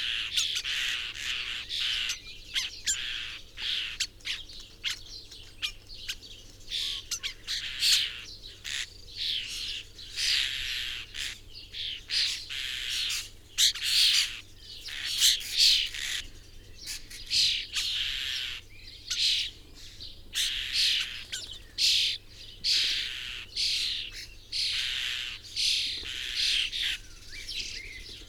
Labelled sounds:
Common Starling (Sturnus vulgaris)
- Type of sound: call